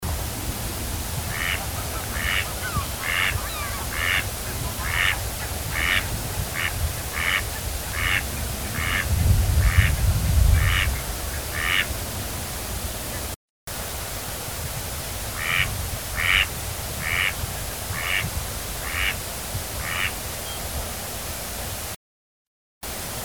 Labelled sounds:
Mallard (Anas platyrhynchos)
- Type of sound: call
- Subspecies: platyrhynchos
- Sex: male
- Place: Hallands Väderö, Sweden
- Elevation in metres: 5
- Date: 2018-05-18 22:30
- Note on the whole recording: Presumed male on water and flying off at night